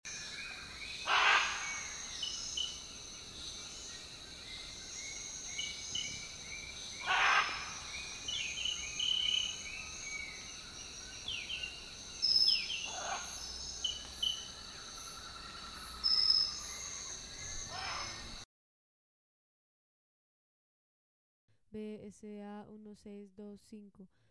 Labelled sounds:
Scarlet Macaw (Ara macao)
- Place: PNN Chiribiquete, mesay Alto, Colombia
- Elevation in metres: 350
- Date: 2000-01-01